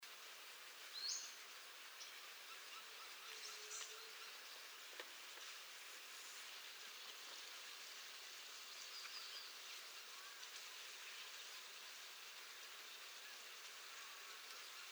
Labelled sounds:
Pacific-slope Flycatcher (Empidonax difficilis)
- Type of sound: call
- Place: Arroyo La Aduana, Álamos, Sonora, Mexico
- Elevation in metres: 500
- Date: 2016-03-20 09:53
- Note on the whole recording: male position notes at start, 2:20, and 2:37; poor recording, but further documents the wintering form here